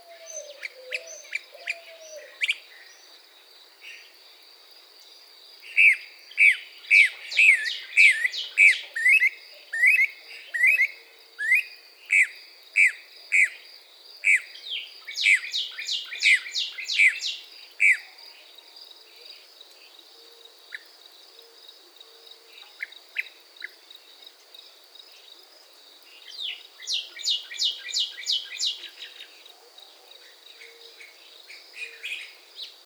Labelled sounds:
Brown-crested Flycatcher (Myiarchus tyrannulus)